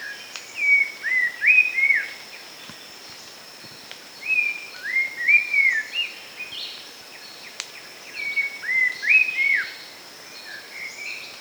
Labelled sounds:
Abbott's Babbler (Malacocincla abbotti)
- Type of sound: song
- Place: Sai Khao, Soi Dao District, Chanthaburi, Thailand
- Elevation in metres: 300
- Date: 1984-05-25 07:40